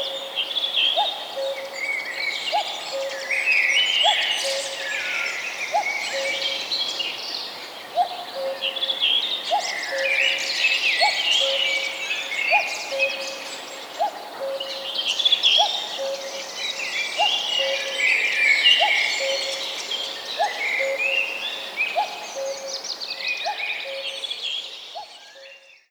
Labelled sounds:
Common Cuckoo (Cuculus canorus)
- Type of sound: song